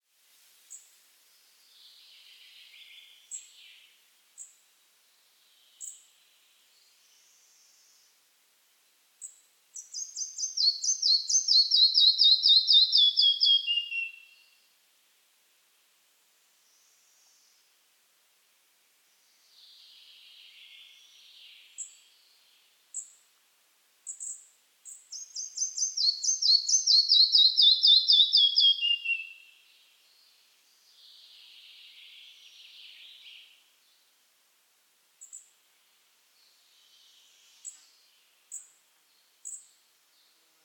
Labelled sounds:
Red-breasted Flycatcher (Ficedula parva)
- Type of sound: song
- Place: Gmina Radków (near Radków), Kłodzko County, Lower Silesian Voivodeship, Poland
- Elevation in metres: 500
- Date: 2022-06-24 07:00
- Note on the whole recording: beech forest